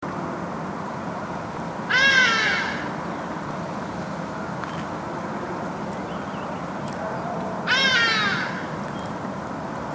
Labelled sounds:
Hadada Ibis (Bostrychia hagedash)
- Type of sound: call
- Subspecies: hagedash
- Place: Kirstenbosch, Cape Town, South Africa
- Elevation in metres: 140
- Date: 2013-01-25 17:00